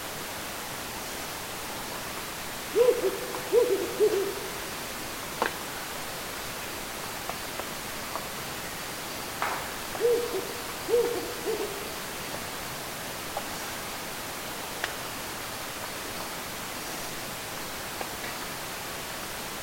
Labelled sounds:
African Wood Owl (Strix woodfordii)
- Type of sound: call